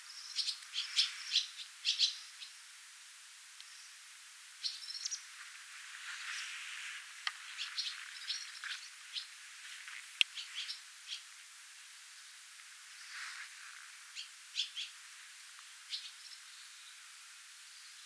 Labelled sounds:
Barn Swallow (Hirundo rustica)
- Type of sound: call
- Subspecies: tytleri
- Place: Rechka Mishiha village at Baikal Ringing Station, Tankhoy, Irkutsk, Russian Federation
- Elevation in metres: 461
- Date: 2018-05-26 15:47
- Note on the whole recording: Volume increase and high pass using Audacity. Also, have cut away noise